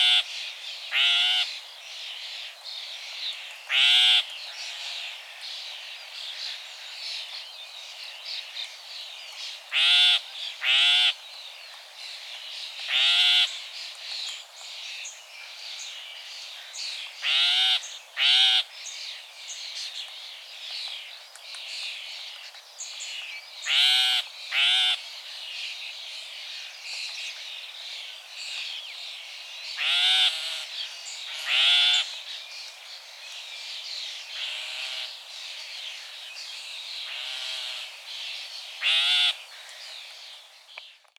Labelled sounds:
Great Grey Shrike (Lanius excubitor)
- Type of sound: alarm call